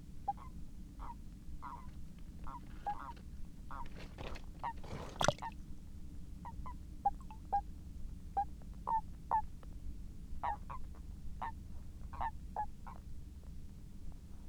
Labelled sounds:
Common Toad (Bufo bufo)
- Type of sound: advertisement call